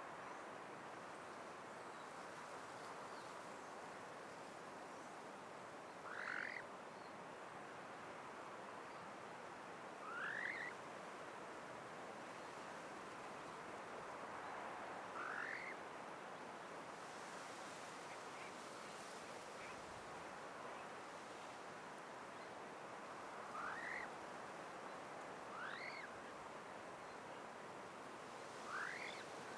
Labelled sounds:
Ecuadorian Rail (Rallus aequatorialis)
- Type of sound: song